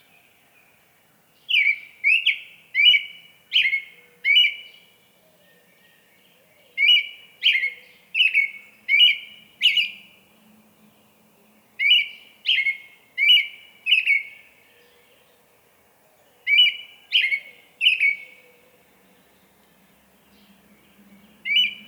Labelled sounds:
American Robin (Turdus migratorius)
- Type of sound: song